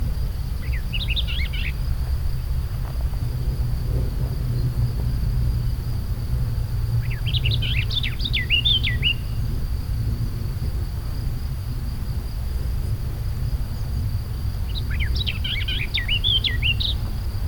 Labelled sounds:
Barred Warbler (Curruca nisoria)
- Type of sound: song, subsong
- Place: Caprino Veronese, Province of Verona, Veneto, Italy
- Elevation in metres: 1300
- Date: 2023-06-18 10:35